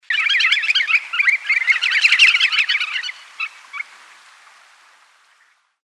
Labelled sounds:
Rufous-bellied Seedsnipe (Attagis gayi)
- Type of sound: song
- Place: Putre, Parinacota, I Region, Chile
- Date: 2001-07-29